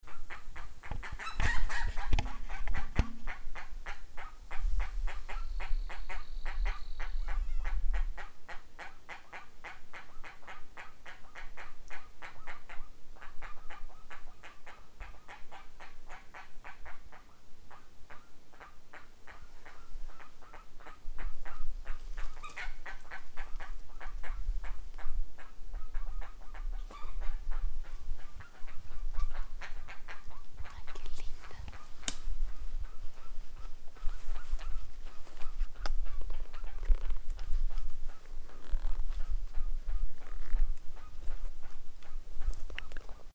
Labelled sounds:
Andean Guan (Penelope montagnii)
- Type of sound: song
- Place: Reserva La Montaña, Alto Quindío, Salento, Quindío, Colombia
- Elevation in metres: 2800
- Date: 2014-07-02 14:00